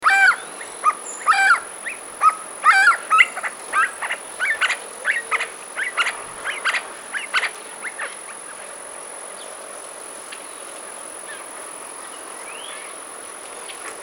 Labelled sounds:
Elegant Quail (Callipepla douglasii)
- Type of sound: call
- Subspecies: impedita
- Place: Chacalilla, San Blas, Nayarit, Mexico
- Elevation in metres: 10
- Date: 2015-04-09 17:04
- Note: First two notes missing